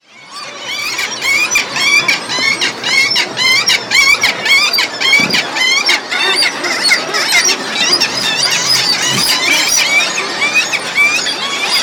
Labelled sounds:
Red-legged Kittiwake (Rissa brevirostris)
- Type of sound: song
- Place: Kamchatka Krai, Russian Federation
- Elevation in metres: -10
- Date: 2017-07-01 16:00
- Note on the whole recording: At least one bird recorded from a moving boat but in windstill conditions